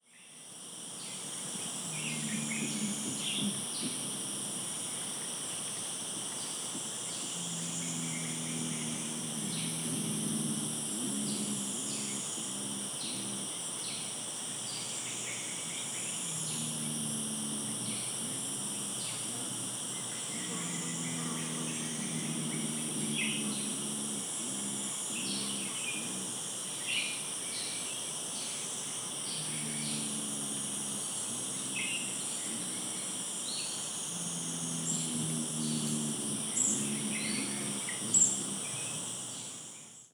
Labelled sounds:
Andaman Crake (Rallina canningi)
- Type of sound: duet
- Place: Manipur Parvat National Park (aka Mt Harriet) - along road to summit, India
- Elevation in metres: 360
- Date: 2022-12-13 08:00